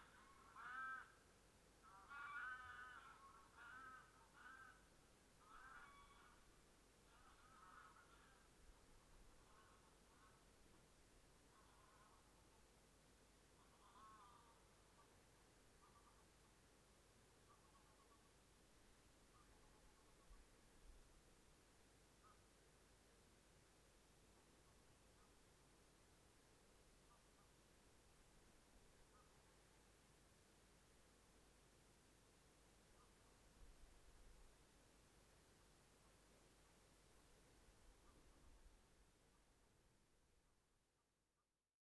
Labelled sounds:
Greylag Goose (Anser anser)